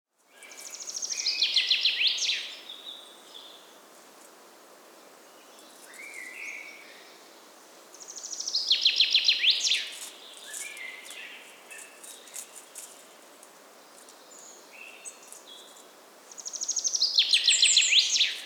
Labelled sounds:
Common Chaffinch (Fringilla coelebs)
- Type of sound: song
- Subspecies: transcaspia
- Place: Makarud, Mazandaran Province, Iran
- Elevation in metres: 1400
- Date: 2022-04-20 07:30